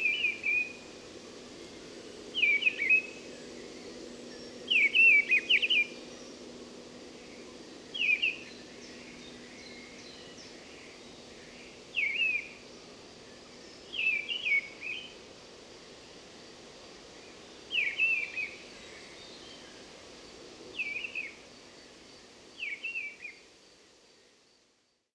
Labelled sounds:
Mistle Thrush (Turdus viscivorus)
- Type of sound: song